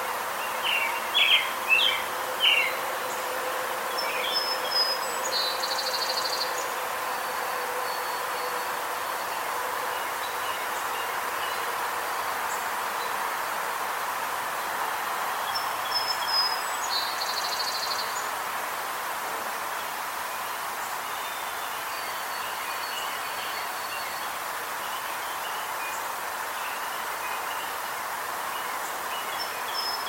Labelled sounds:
Song Sparrow (Melospiza melodia)
- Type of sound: song